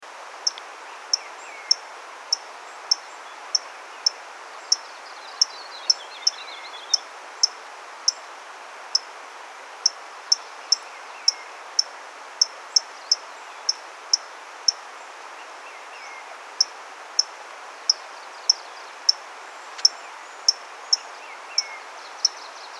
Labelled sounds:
Yellow-streaked Warbler (Phylloscopus armandii)
- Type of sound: call
- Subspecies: armandii
- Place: Baxi Forest, nr RuoErGai, Sichuan, China
- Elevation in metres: 3500
- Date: 2013-06-03 07:58
- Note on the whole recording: Scrubby habitat above a stream